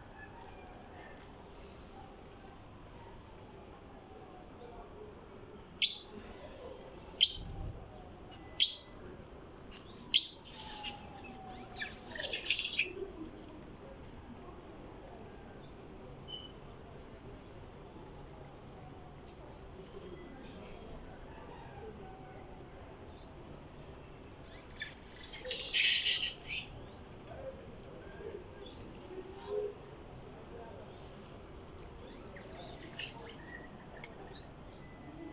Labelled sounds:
Compact Weaver (Ploceus superciliosus)